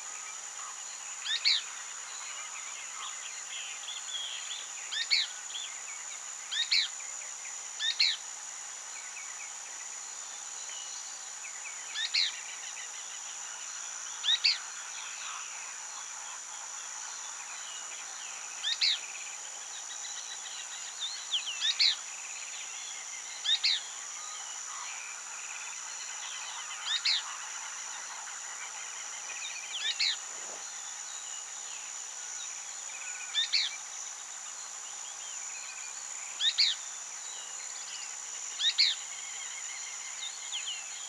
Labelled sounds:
Pale-breasted Spinetail (Synallaxis albescens)
- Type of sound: song